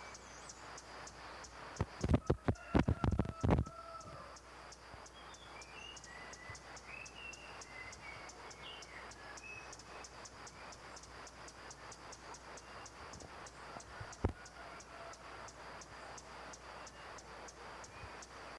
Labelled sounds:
Chestnut-bellied Hummingbird (Saucerottia castaneiventris)
- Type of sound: call